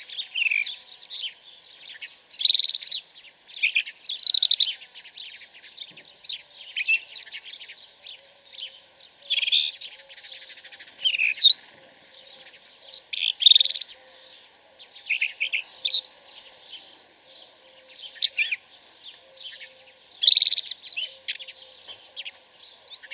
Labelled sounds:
Rufous-tailed Scrub Robin (Cercotrichas galactotes)
- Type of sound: song